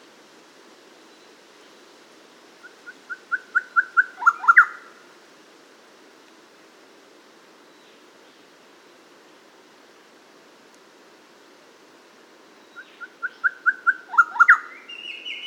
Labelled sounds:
Grey Shrikethrush (Colluricincla harmonica)
- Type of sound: song